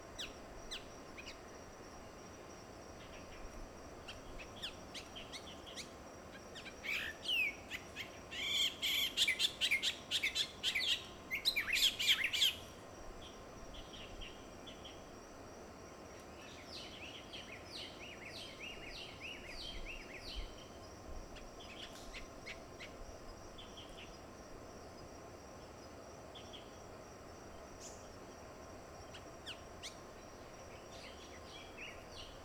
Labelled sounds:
Bronzed Drongo (Dicrurus aeneus)
- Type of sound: song